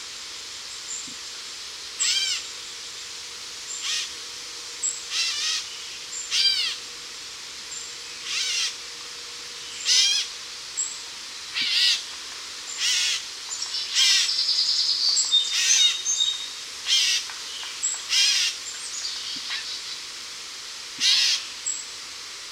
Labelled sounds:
Grey Catbird (Dumetella carolinensis)
- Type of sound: call